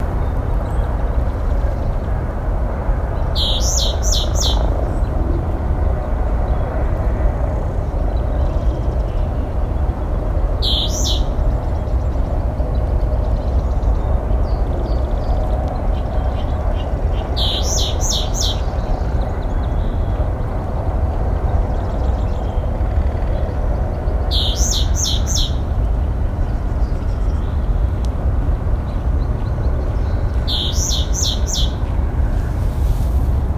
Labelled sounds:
Spotted Towhee (Pipilo maculatus)
- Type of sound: song
- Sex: male
- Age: adult
- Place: Center for Urban Horticulture (near Seattle), King County, Washington, United States
- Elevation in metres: 10
- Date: 2019-04-02 08:00
- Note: Recorded with Voice Memos on iPhone7, normalized to -3dB and converted to mp3. Beginning and end trimmed to remove noises by the recordist but otherwise no modifications. Bird was singing from about 10 feet off the ground in a tree next to a gravel path. This is the same bird as in XC539393 - this was the song he was singing when I first walked up, then he switched to XC539393 just as I was walking away